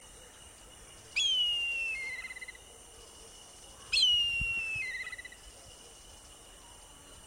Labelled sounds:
Yellow-billed Kite (Milvus aegyptius)
- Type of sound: call
- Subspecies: parasitus
- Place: Cosrou, Dabou, Lagunes, Ivory Coast
- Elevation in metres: 80
- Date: 2015-12-11 17:00